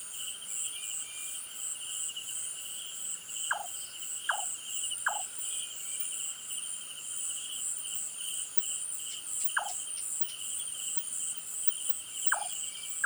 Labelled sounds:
Large-tailed Nightjar (Caprimulgus macrurus)
- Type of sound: song